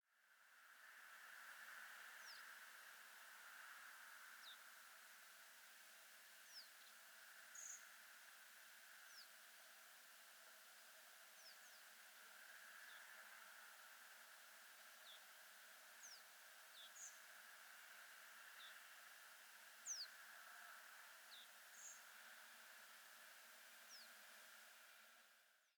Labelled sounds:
Common Reed Bunting (Emberiza schoeniclus)
- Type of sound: flight call, nocturnal flight call
- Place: Tychy Hetmańska (near Tychy), Tychy, śląskie, Poland
- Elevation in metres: 260
- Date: 2021-10-31 06:53